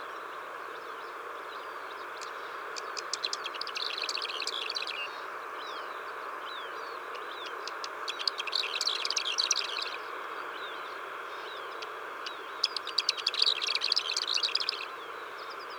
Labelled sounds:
Mediterranean Short-toed Lark (Alaudala rufescens)
- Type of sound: song